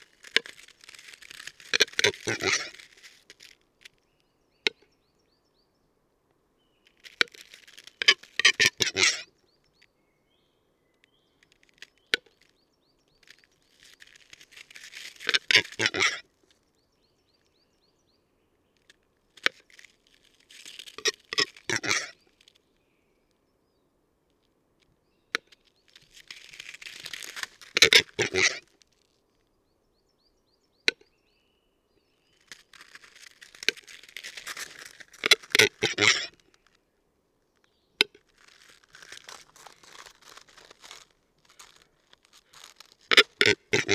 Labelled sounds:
Western Capercaillie (Tetrao urogallus)
- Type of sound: song